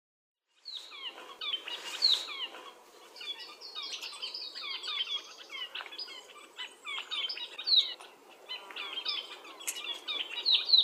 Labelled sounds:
Chestnut-breasted Chlorophonia (Chlorophonia pyrrhophrys)
- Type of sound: call, song
- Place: El Palmar - arriba del Silencio, Corregimiento de Juntas, Ibagué, Tolima, Colombia
- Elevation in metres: 2600
- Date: 2017-10-19 13:08
- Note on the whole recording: Una pareja, aparentemente en cortejo, en un arbol de aproximadamente unos 8 metros en el dosel. Grabación hecha en el marco del Proyecto "Estudio técnico y participativo de la biodiversidad aviar del municipio de Ibagué – Tolima, como estrategia para la consolidación del ecoturismo de aves, la conservación de sus hábitats y el desarrollo de procesos de educación ambiental" Universidad de Ibagué - Rednatur - Colciencias